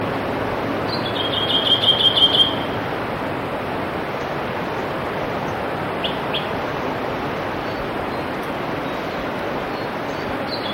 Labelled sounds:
Slaty Robin (Peneothello cyanus)
- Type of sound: song
- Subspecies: atricapilla
- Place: Tembagapura, Freeport, Papua, Indonesia
- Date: 2002-04-16 06:30